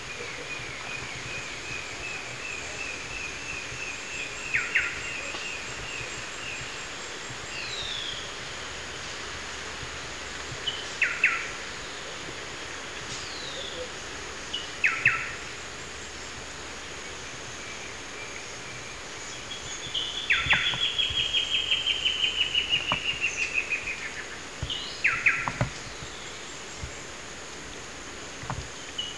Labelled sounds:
Ash-breasted Antbird (Myrmoborus lugubris)
- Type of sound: song